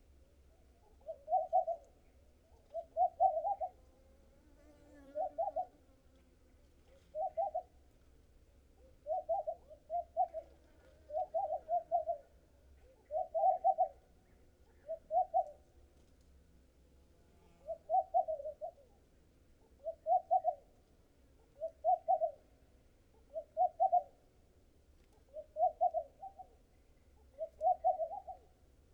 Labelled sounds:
Laughing Dove (Spilopelia senegalensis)
- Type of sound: song